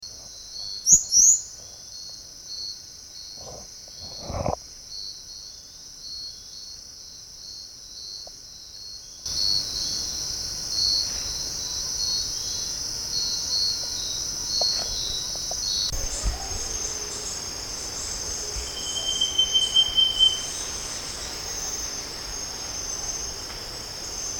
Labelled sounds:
Short-crested Monarch (Hypothymis helenae)
- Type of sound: call
- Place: Camiguin Norte, Babuyan Islands, Philippines
- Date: 2004-01-03
- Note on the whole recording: Song and various calls